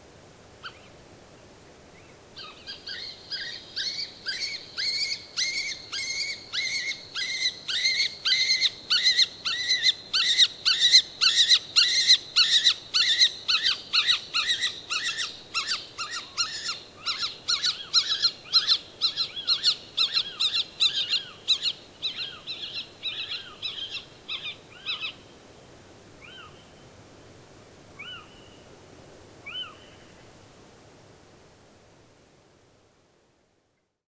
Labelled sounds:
Little Owl (Athene noctua)
- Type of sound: call
- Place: Arrondissement de Montbard (near Chassey), Côte-d'Or, Bourgogne-Franche-Comté, France
- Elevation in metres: 311
- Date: 2021-09-07 05:30